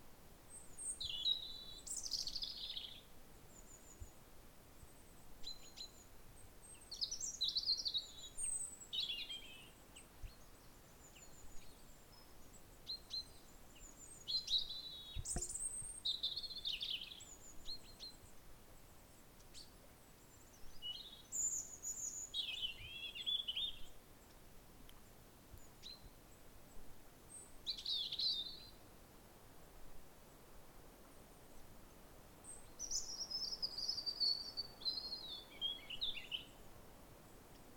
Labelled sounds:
European Robin (Erithacus rubecula)
- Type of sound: song